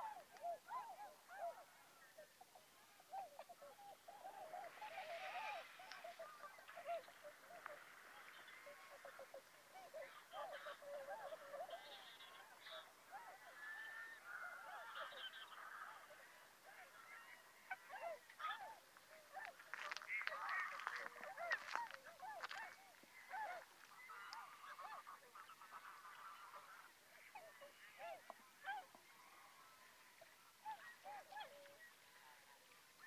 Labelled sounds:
Tundra Swan (Cygnus columbianus)